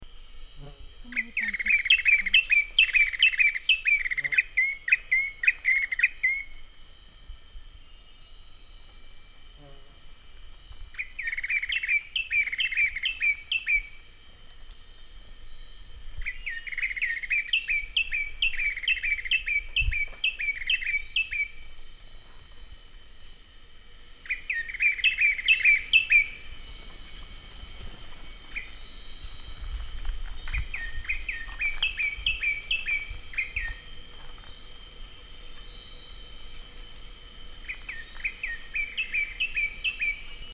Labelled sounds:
Rufous-tailed Tailorbird (Orthotomus sericeus)
- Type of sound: song
- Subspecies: hesperius
- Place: Johor, Panti Forest Reserve, Bunker Trail, c.1km, Malaysia
- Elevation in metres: 30
- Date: 2013-03-23 08:33